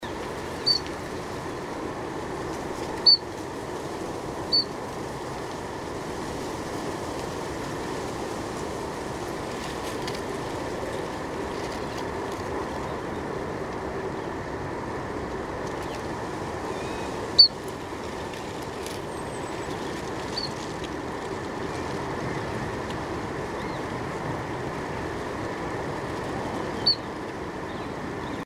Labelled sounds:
Common Chiffchaff (Phylloscopus collybita)
- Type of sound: call
- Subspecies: tristis
- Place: Runnymede District (near Staines-upon-Thames), Surrey, England, United Kingdom
- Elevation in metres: 20
- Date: 2015-12-31 10:30